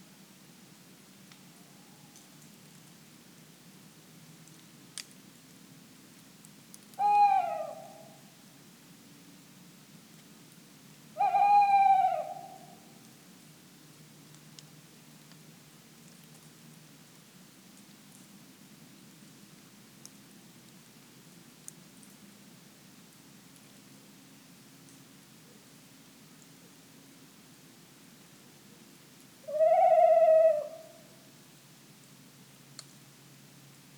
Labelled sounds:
Tawny Owl (Strix aluco)
- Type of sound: song